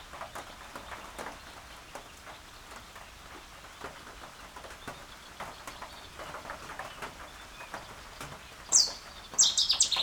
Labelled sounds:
Cetti's Warbler (Cettia cetti)
- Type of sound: song